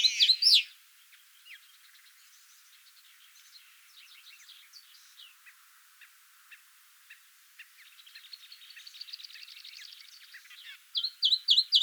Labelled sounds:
Long-tailed Meadowlark (Leistes loyca)